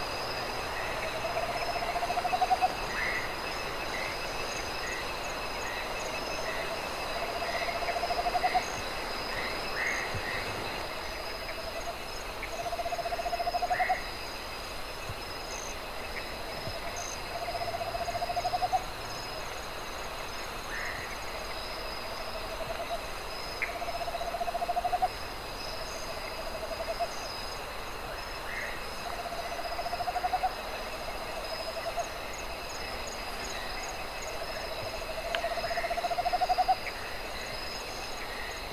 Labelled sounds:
Tropical Screech Owl (Megascops choliba)
- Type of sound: song